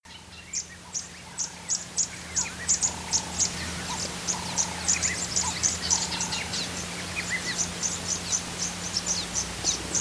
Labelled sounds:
Cape Penduline Tit (Anthoscopus minutus)
- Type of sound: call
- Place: Grahamstown, Western District, Eastern Cape, South Africa
- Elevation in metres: 650
- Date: 2015-06-06 10:30